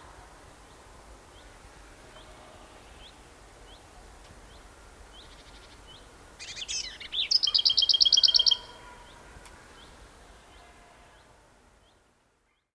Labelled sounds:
Lesser Whitethroat (Curruca curruca)
- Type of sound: song